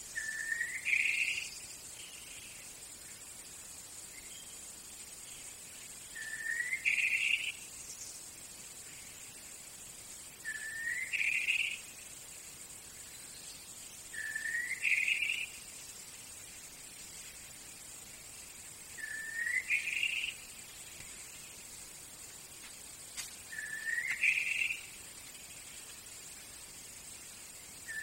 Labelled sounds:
Marbled Wren-Babbler (Turdinus marmoratus)
- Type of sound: song